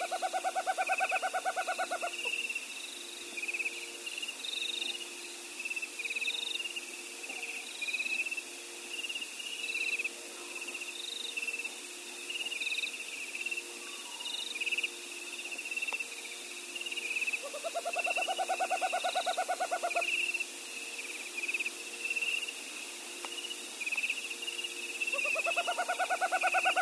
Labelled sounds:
Koepcke's Screech Owl (Megascops koepckeae)
- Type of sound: song